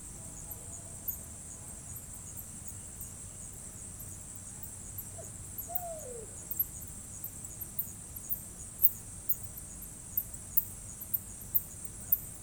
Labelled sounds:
Northern White-faced Owl (Ptilopsis leucotis)